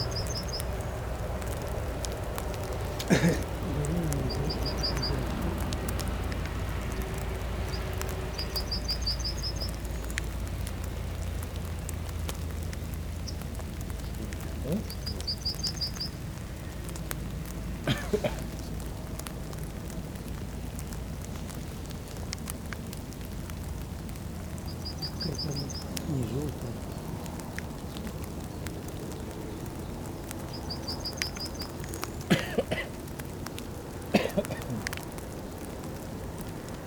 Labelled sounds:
Yellowhammer (Emberiza citrinella)
- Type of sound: song